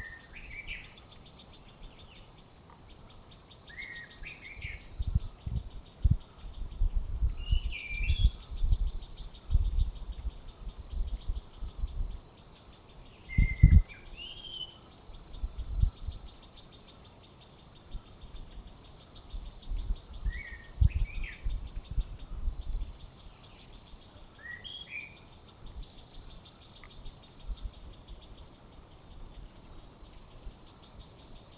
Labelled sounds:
Grey-winged Blackbird (Turdus boulboul)
- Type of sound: song